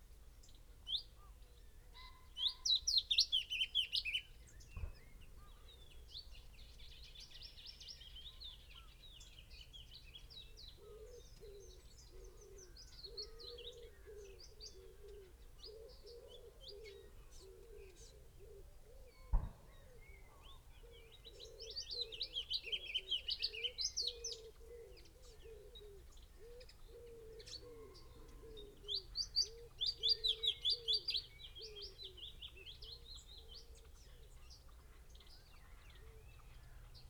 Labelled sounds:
Willow Warbler (Phylloscopus trochilus)